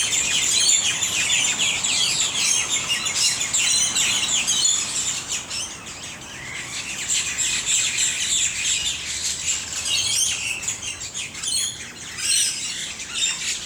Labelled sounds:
Common Myna (Acridotheres tristis)